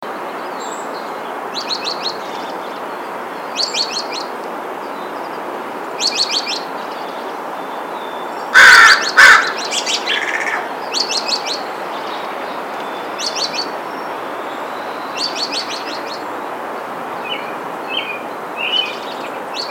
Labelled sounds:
American Crow (Corvus brachyrhynchos)
- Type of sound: call
- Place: 2310 North Wygant Street, North Portland, Multnomah County, Oregon, United States
- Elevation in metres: 60
- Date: 2020-02-17 07:05